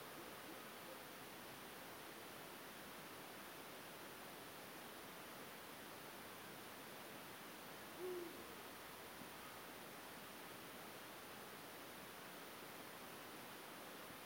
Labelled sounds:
Eurasian Eagle-Owl (Bubo bubo)
- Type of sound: song